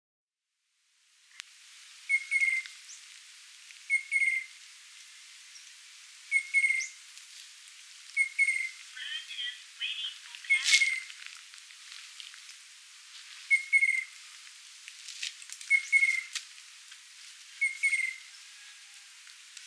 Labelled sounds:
Equatorial Antpitta (Grallaria saturata)
- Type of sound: song
- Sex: male
- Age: adult
- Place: La línea, Cajamarca, Tolima - camino desde el corregimiento de Toche, Colombia
- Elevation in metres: 3300
- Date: 2018-09-20 10:25